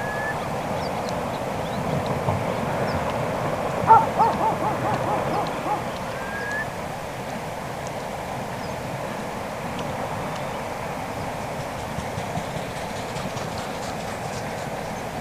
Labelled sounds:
Western Yellow Wagtail (Motacilla flava)
- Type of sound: flight call